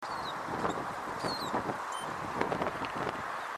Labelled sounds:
Eurasian Siskin (Spinus spinus)
- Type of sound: flight call
- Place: Sítio de Cabanas, São Vicente, Braga, Braga, Portugal
- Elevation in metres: 150
- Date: 2020-01-16 11:09